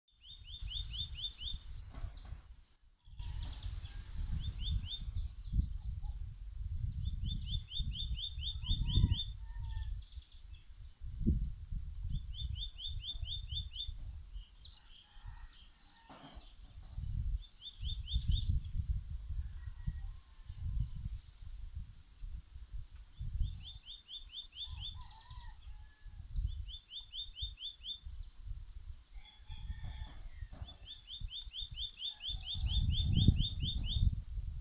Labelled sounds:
Scrub Greenlet (Hylophilus flavipes)
- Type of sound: song
- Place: Mariquita, Mariquita, Tolima, Colombia
- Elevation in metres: 500
- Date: 2017-06-04 06:00
- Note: Árboles cercanos a la casa de una finca a las afueras de Mariquita, frente a la Reserva Forestal Protectora Bosque de Mariquita